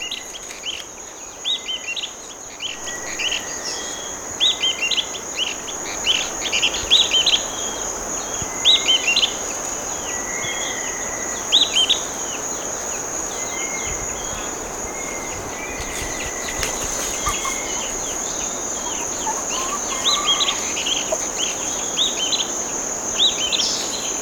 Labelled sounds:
Sooty-headed Tyrannulet (Phyllomyias griseiceps)
- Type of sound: song
- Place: El Triangulo, Peru
- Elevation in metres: 900
- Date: 2016-10-15 16:00